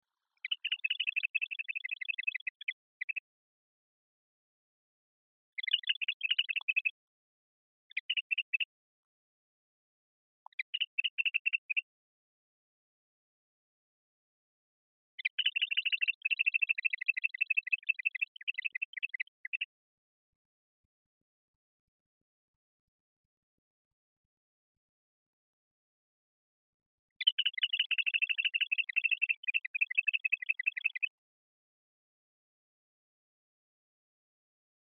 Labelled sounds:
Russet-crowned Crake (Rufirallus viridis)
- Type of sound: song
- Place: Floresta semídecidua, Porto Nacional, Tocantins, Brazil
- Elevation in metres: 300
- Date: 2016-04-07 07:30